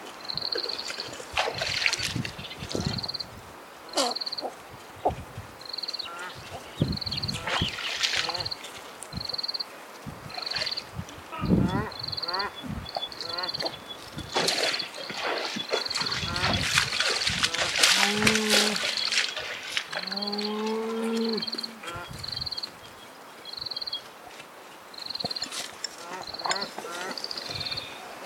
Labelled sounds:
Western Cattle Egret (Bubulcus ibis)
- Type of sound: call
- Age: adult
- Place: JB Marks Local Municipality (near Buffelsvallei), Southern DC, North West, South Africa
- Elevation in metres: 1400
- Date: 2021-01-03 09:00
- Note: Birds flying up when disturbed from next to water